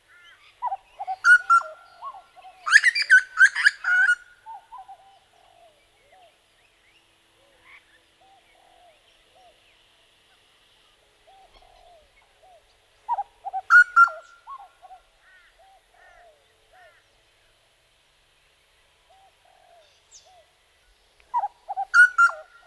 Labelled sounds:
Grey Butcherbird (Cracticus torquatus)
- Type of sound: song
- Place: Bribie island, Australia
- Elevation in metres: 20
- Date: 2016-12-29 07:30
- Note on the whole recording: Banksia Beach housing estate